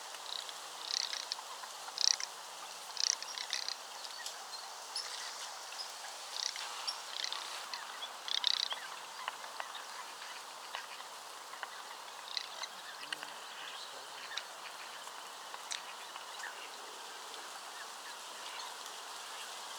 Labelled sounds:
Garganey (Spatula querquedula)
- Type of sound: call, flight call, song
- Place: Vic-la-Gardiole, Hérault, Occitanie, France
- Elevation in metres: 0
- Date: 2018-04-02 07:00